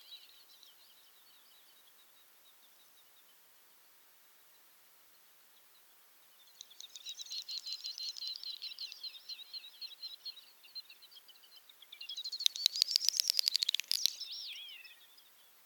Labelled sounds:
Great Snipe (Gallinago media)
- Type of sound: song